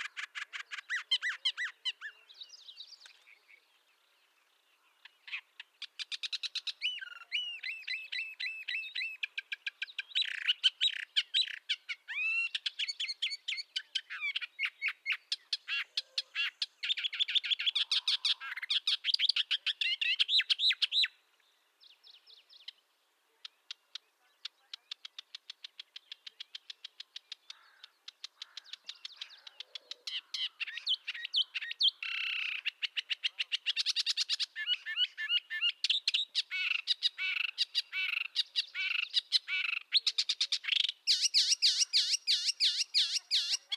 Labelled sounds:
Thick-billed Warbler (Arundinax aedon)
- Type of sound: song